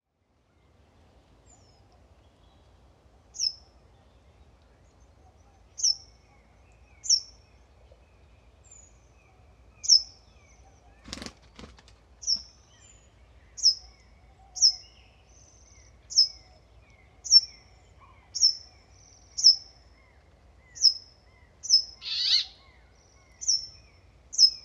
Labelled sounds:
Brambling (Fringilla montifringilla)
- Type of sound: call
- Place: Sönnerstgrundet, Umeå, Västerbottens län, Sweden
- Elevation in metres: 0
- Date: 2024-05-03 10:00